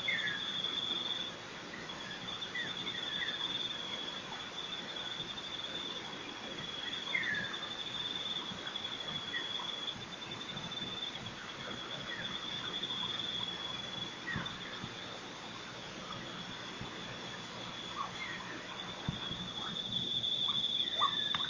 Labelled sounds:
Pauraque (Nyctidromus albicollis)
- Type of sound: calls? song?